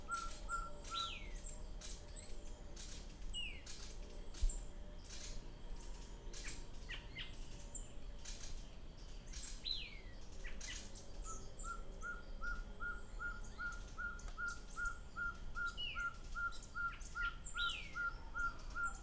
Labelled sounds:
Mountain Elaenia (Elaenia frantzii)
- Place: Villamaría, Caldas, Colombia
- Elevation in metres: 2500
- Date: 2021-01-20 07:00